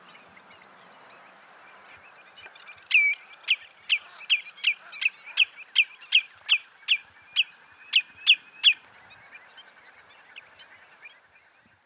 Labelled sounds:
Common Redshank (Tringa totanus)
- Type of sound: alarm call
- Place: es Salobrar de Campos, Mallorca, Illes Balears, Spain
- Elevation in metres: 3
- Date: 2017-05-13 21:15